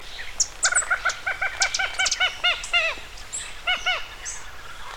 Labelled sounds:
Common Gallinule (Gallinula galeata)
- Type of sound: call
- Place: Canoabo area, Carabobo, Venezuela
- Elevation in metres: 200
- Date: 1997-03-16 11:00
- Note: ID certainty 100%. (Archiv. tape 56 side B track 5 seq. A)